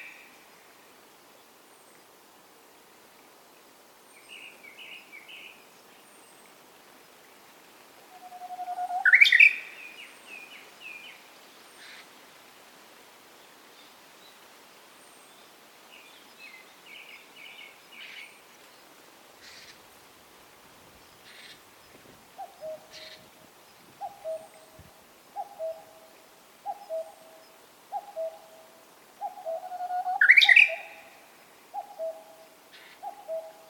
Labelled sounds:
Manchurian Bush Warbler (Horornis canturians)
- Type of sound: song